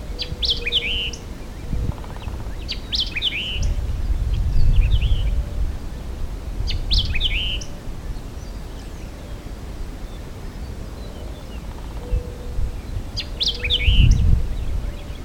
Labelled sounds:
White-eyed Vireo (Vireo griseus)
- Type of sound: song